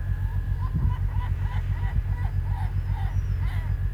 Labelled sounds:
Great Black-backed Gull (Larus marinus)
- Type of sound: call
- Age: adult
- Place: Industrial Estate (near Gremista), Shetland Islands, Scotland, United Kingdom
- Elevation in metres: 0
- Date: 2024-01-30 10:00
- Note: Bird calling from bridge of fishing vessel (engine noise in background); many other gulls also present